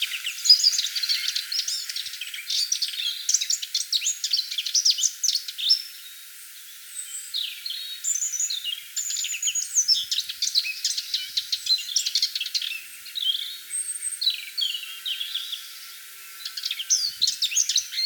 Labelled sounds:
Eastern Subalpine Warbler (Curruca cantillans)
- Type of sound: song
- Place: Aix-en-Provence, Bouches-du-Rhône, Provence-Alpes-Côte d'Azur, France
- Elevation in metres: 160
- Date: 2020-05-07 09:30